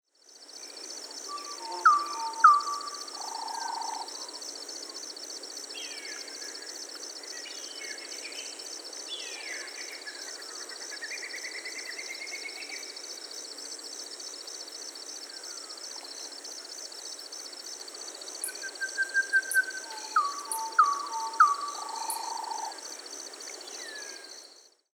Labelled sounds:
Pied Butcherbird (Cracticus nigrogularis)
- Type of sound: song
- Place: Nuga Nuga National Park, Queensland, Australia
- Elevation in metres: 280
- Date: 2022-01-29 17:30